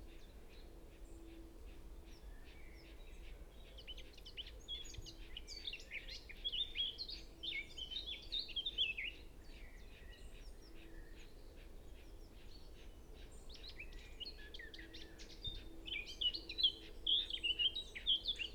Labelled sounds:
Eurasian Blackcap (Sylvia atricapilla)
- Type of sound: song